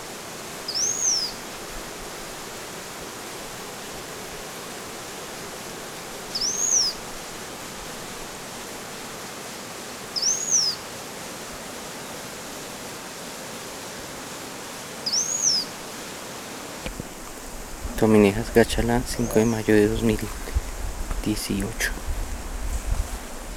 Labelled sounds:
Slaty-backed Chat-Tyrant (Ochthoeca cinnamomeiventris)
- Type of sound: song